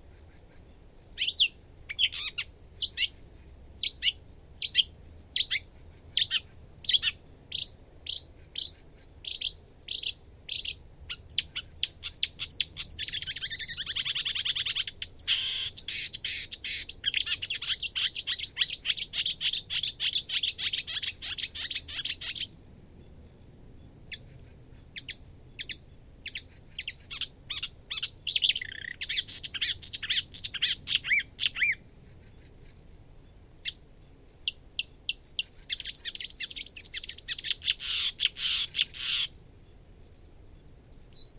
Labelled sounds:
Marsh Warbler (Acrocephalus palustris)
- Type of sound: song